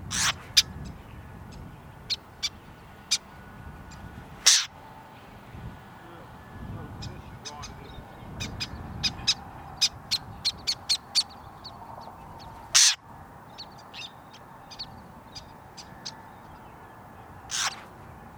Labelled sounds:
Least Tern (Sternula antillarum)